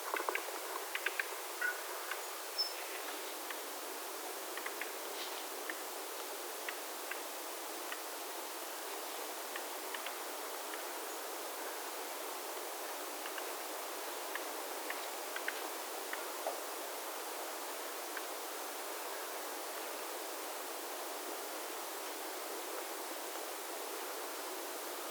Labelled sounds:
Daurian Redstart (Phoenicurus auroreus)
- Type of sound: song
- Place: Rechka Mishiha village at Baikal Ringing Station, Tankhoy, Irkutsk, Russian Federation
- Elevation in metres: 461
- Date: 2018-05-26 16:01
- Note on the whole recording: Volume increase and high pass using Audacity. Male in sub-song